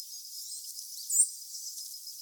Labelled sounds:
Chipping Sparrow (Spizella passerina)
- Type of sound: flight call
- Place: Ernest Oros Nature Preserve, Avenel, New Jersey, United States
- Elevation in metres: 0
- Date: 2021-10-30 08:00